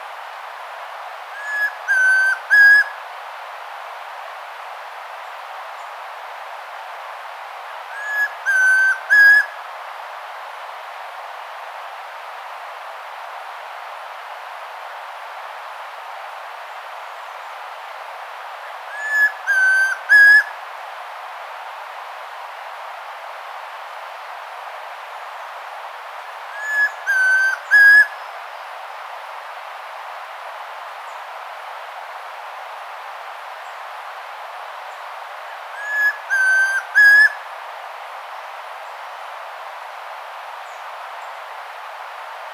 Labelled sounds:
Chestnut-crowned Antpitta (Grallaria ruficapilla)
- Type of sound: song
- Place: Guango Lodge, Napo, Ecuador
- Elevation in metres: 2700
- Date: 2017-09-14 16:30